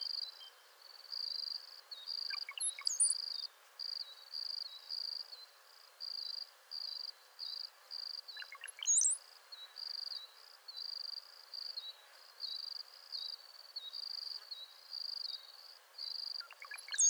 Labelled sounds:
Brown-headed Cowbird (Molothrus ater)